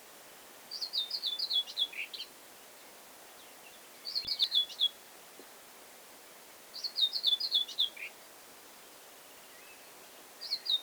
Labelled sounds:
Common Whitethroat (Curruca communis)
- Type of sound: song